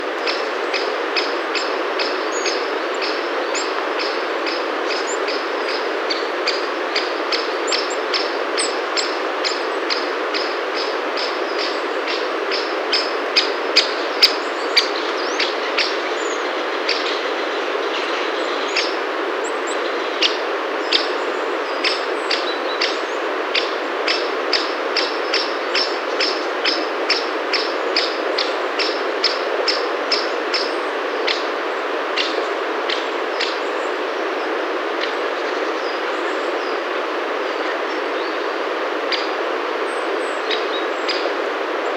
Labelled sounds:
Great Spotted Woodpecker (Dendrocopos major)
- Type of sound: call
- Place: Asco, Haute-Corse, Corse, France
- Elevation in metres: 1200
- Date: 2021-02-27 11:00